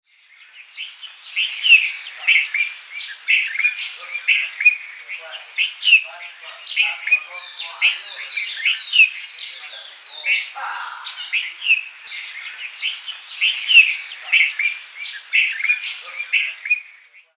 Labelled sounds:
Red-vented Bulbul (Pycnonotus cafer)
- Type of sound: song
- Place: Punakha, Bhutan
- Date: 2006-04-10